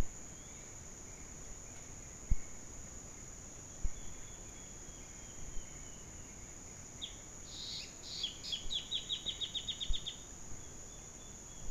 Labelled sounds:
Striated Antbird (Drymophila devillei)
- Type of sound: song